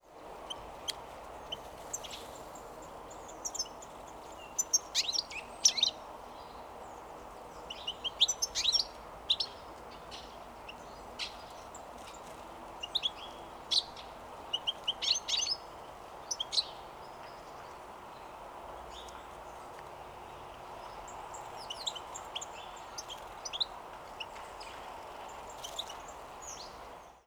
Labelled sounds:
European Goldfinch (Carduelis carduelis)
- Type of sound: call
- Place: Umeå stad, Västerbottens län, Sweden
- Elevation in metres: 10
- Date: 2018-11-02 08:30